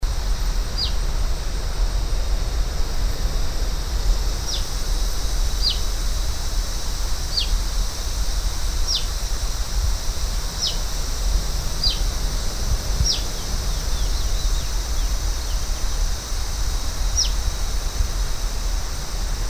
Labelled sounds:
Cockerell's Fantail (Rhipidura cockerelli)
- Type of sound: call
- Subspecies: lavellae
- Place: Ranongga, Western Province, Solomon Islands
- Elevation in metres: 150
- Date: 2006-12-15 16:45
- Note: Not seen. Tape ref. Edirol 15_1645